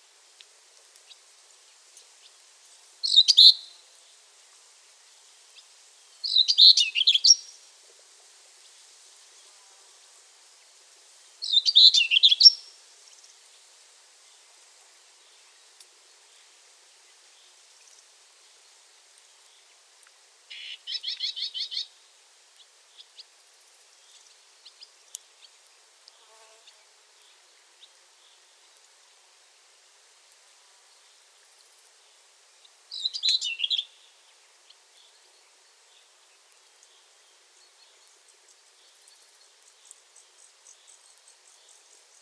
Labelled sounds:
Common Whitethroat (Curruca communis)
- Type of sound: song